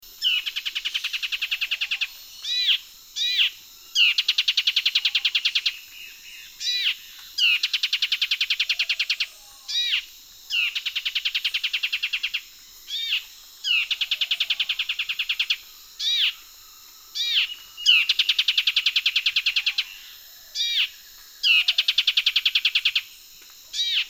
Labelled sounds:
Tawny-faced Gnatwren (Microbates cinereiventris)
- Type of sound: call
- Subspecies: hormotus
- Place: El Para, east of Archidona, Napo, Ecuador
- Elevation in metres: 250
- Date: 2011-01-14 07:40